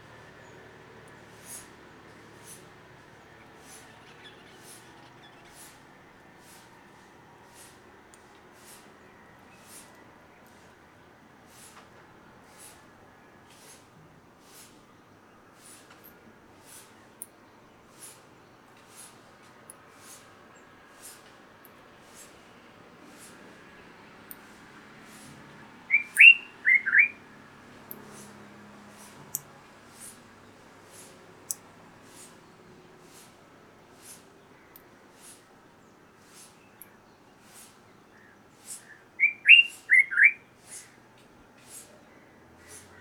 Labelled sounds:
Dark-capped Bulbul (Pycnonotus tricolor)
- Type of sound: song